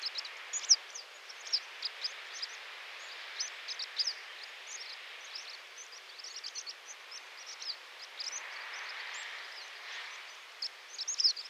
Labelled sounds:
Western Yellow Wagtail (Motacilla flava)
- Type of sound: flight call
- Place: Île-de-Sein, Finistère, Bretagne, France
- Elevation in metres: 0
- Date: 2021-09-21 09:00